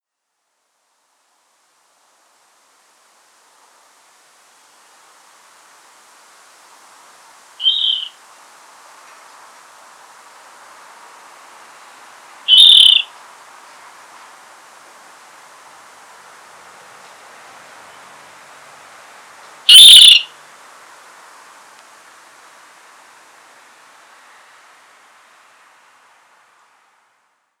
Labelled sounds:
Water Rail (Rallus aquaticus)
- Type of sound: flight call, nocturnal flight call
- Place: Arnhem, Arnhem, Gelderland, Netherlands
- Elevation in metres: 10
- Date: 2019-03-28 22:54